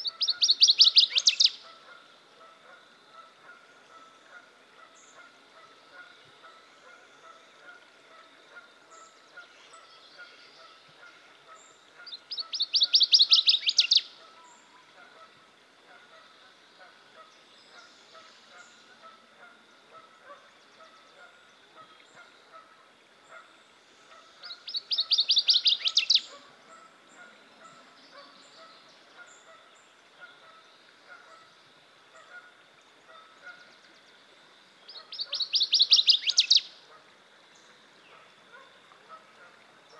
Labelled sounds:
Northern Waterthrush (Parkesia noveboracensis)